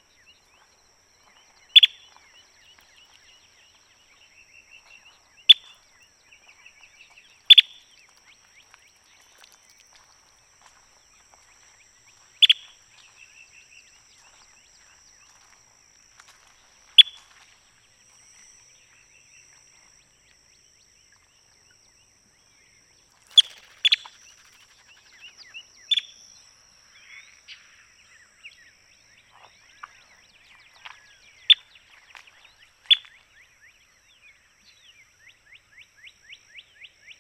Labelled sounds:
Wilson's Plover (Charadrius wilsonia)
- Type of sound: call